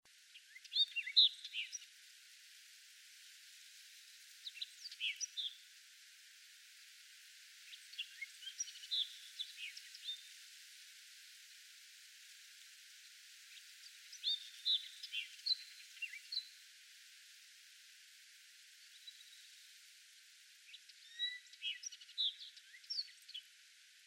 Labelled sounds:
Hooded Oriole (Icterus cucullatus)
- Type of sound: song
- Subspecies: nelsoni
- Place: Guadalupe Canyon, Peloncillo Mountains, Cochise County, Arizona, United States
- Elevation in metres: 1200
- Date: 2011-08-07 10:47